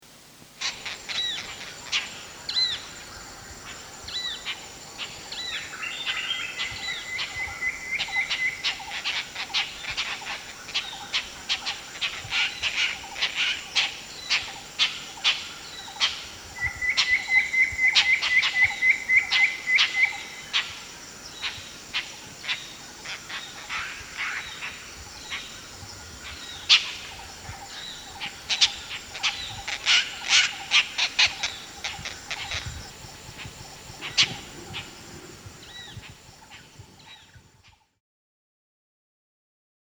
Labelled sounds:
Indian Roller (Coracias benghalensis)
- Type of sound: song
- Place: Cat Tien National Park, Cochinchina, Vietnam
- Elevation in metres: 370